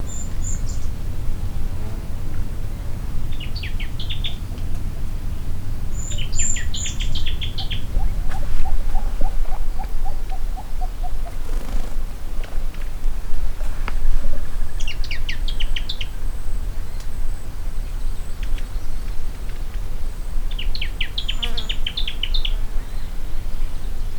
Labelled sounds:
Common Newtonia (Newtonia brunneicauda)
- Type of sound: song
- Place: Amoronjia-Orangéa, Antsiranana Urban, Antsiranana Province, Madagascar
- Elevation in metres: 70
- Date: 2021-02-27 17:28
- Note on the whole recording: Unusual song, almost like that of Dark Newtonia rather than typical Common Newtonia song